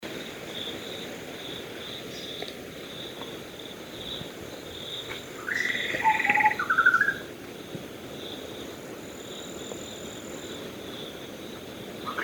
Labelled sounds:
Indian Scimitar Babbler (Pomatorhinus horsfieldii)
- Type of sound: call, song
- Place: Netravali Verli road south goa, India
- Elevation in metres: 200
- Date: 2014-08-24 10:00